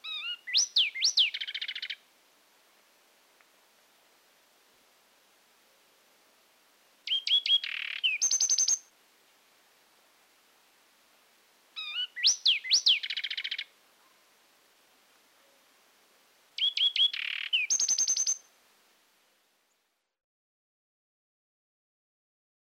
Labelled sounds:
Zapata Wren (Ferminia cerverai)
- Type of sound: song